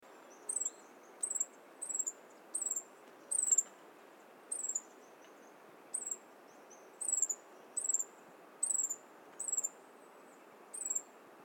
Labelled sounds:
Mountain Wren (Troglodytes solstitialis)
- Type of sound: call
- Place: Concepcion, Junín, Peru
- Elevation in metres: 2900
- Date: 2013-10-05 15:52
- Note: Bit overdone huh? :) Highpass 250Hz, volume up